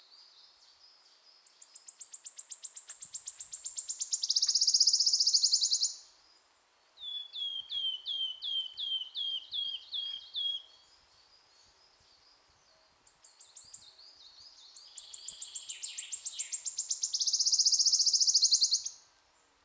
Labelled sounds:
Wood Warbler (Phylloscopus sibilatrix)
- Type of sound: song
- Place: Innsbruck, Tyrol, Austria
- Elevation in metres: 850
- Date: 2013-05-05 11:00